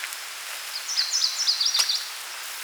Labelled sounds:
Virginia's Warbler (Leiothlypis virginiae)
- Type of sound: song
- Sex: male
- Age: adult
- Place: Round Mountain, Larimer County, Colorado, United States
- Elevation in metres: 2000
- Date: 2020-06-26 07:00
- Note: Volume normalized